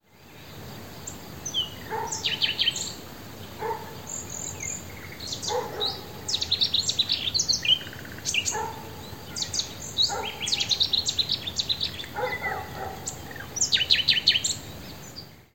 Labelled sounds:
Cetti's Warbler (Cettia cetti)
- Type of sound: song
- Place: Cuenca Alta del Manzanares (near Soto del Real), Madrid, Comunidad de Madrid, Spain
- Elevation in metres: 900
- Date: 2020-05-23 9:51